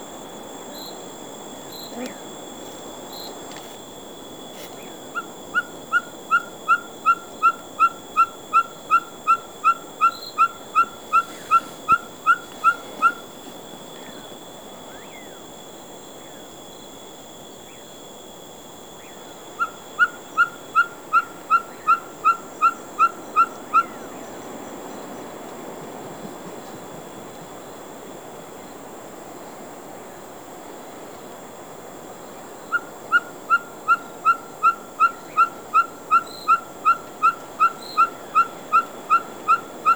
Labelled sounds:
Ferruginous Pygmy Owl (Glaucidium brasilianum)
- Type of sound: call